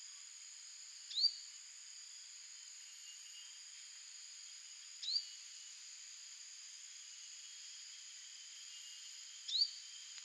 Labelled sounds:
Brown-throated Sunbird (Anthreptes malacensis)
- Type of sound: song